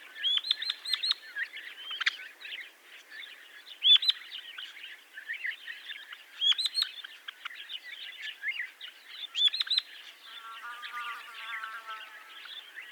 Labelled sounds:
Chestnut-crowned Babbler (Pomatostomus ruficeps)
- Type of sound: call